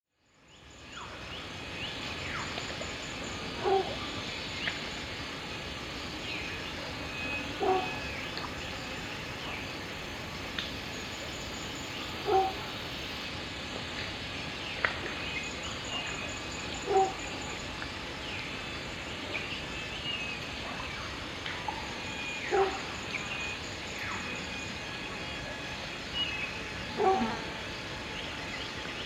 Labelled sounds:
Hylarana mortenseni
- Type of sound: advertisement call
- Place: Mu Si, Pak Chong District, Nakhon Ratchasima, Thailand
- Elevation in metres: 750
- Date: 2016-04-26 18:00